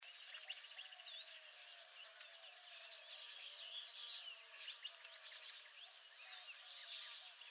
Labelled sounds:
Verdin (Auriparus flaviceps)
- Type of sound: song
- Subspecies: flaviceps
- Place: Presa Chiculi, Rio Yaqui, Sonora, Mexico
- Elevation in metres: 40
- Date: 2018-07-18 09:18
- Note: two faint songs; or A. f. fraterculus, van Rossem